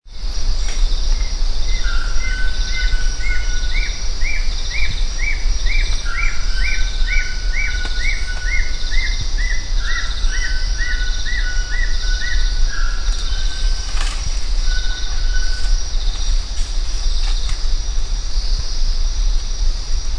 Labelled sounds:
Rusty-breasted Nunlet (Nonnula rubecula)
- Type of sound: Song
- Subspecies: cineracea
- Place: Otorongo Lodge, Loreto, Peru
- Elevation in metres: 100
- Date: 2010-06-09 10:00